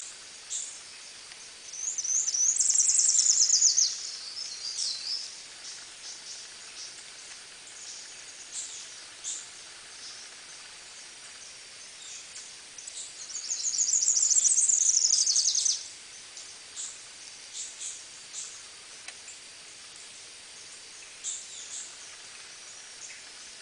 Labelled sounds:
Tropical Parula (Setophaga pitiayumi)
- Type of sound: song
- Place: Campo Belo do Sul, Santa Catarina, Brazil
- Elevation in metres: 900
- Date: 2012-02-06 09:51